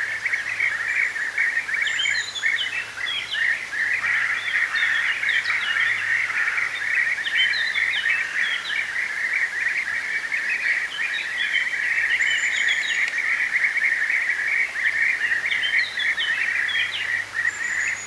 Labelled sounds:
European Bee-eater (Merops apiaster)
- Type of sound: song